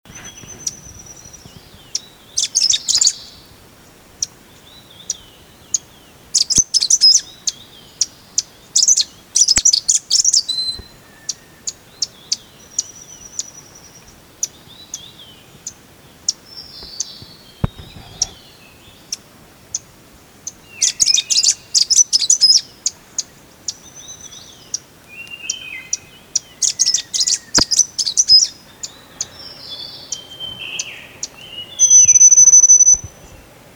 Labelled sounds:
Broad-billed Warbler (Tickellia hodgsoni)
- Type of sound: call, song
- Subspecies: hodgsoni
- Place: Sunderview, Eaglenest, Arunachal Pradesh, India
- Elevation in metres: 2400
- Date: 2017-05-05 08:00